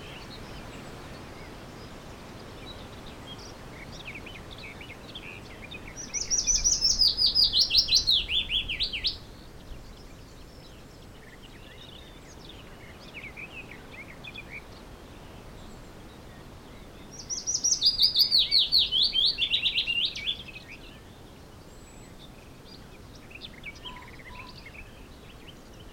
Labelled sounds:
Willow Warbler (Phylloscopus trochilus)
- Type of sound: song